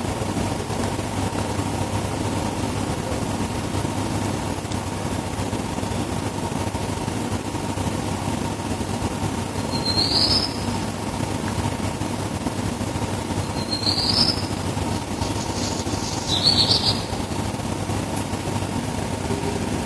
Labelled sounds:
Black Redstart (Phoenicurus ochruros)
- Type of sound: song